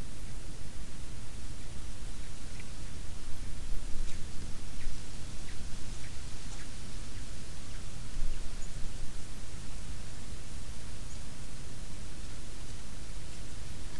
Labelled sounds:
Dusky Grasswren (Amytornis purnelli)
- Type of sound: call